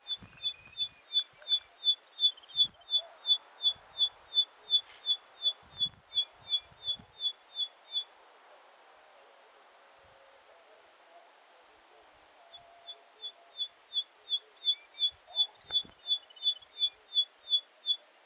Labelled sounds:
Cricket Warbler (Spiloptila clamans)
- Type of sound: call, song
- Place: near Taredji, Podor, Senegal
- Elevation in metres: 30
- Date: 2018-01-05 13:30
- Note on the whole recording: 2-3 birds calling and singing (with call for Friday prayers from nearby mosque in background!)